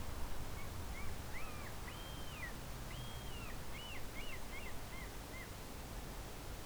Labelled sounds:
Common Gull (Larus canus)
- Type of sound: nocturnal flight call
- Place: Drachten, Smallingerland, Friesland, Netherlands
- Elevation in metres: 0
- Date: 2024-03-17 01:00